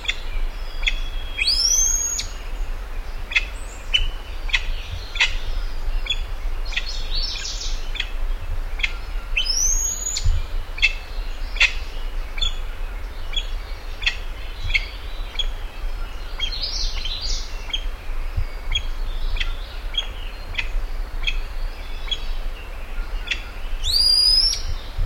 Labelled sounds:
Golden Pheasant (Chrysolophus pictus)
- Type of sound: female alarm call with chicks